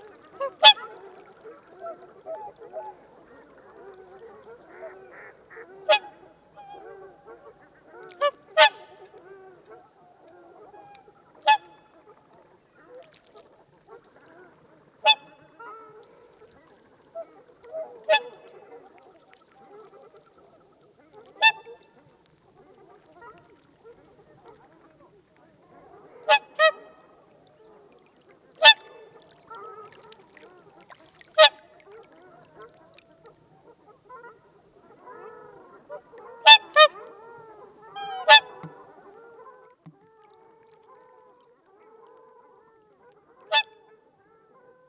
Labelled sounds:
Whooper Swan (Cygnus cygnus)